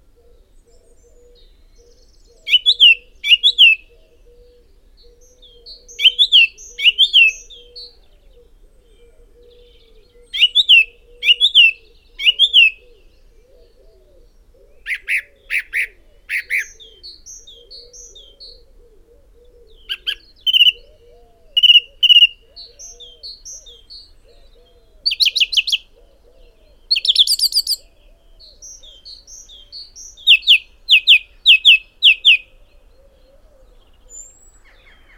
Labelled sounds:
Song Thrush (Turdus philomelos)
- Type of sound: song